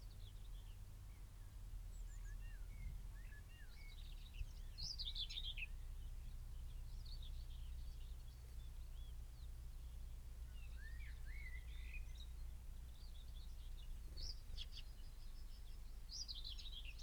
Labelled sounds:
Common Whitethroat (Curruca communis)
- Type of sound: song